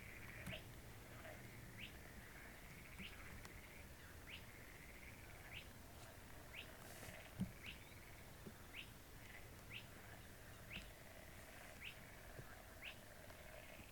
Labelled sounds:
Spotted Crake (Porzana porzana)
- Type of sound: song